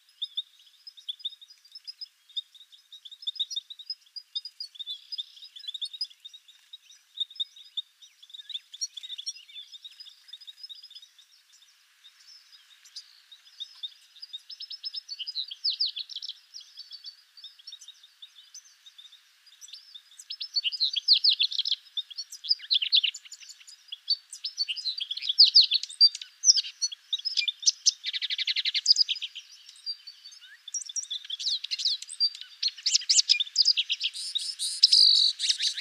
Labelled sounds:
Lawrence's Goldfinch (Spinus lawrencei)